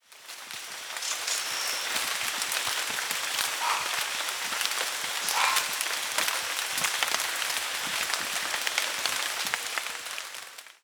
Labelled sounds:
Marail Guan (Penelope marail)
- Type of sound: call
- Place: Roura, Crique Saint-Georges, French Guiana
- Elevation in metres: 10
- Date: 2020-02-24 14:30
- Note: Two calls at 3 s. and 5 s. from an unseen bird